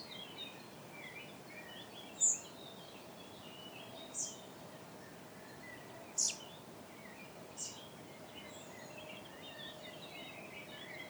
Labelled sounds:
Spotted Flycatcher (Muscicapa striata)